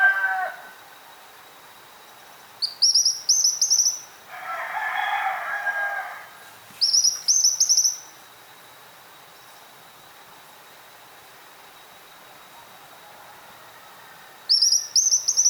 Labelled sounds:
Tropical Kingbird (Tyrannus melancholicus)
- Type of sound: song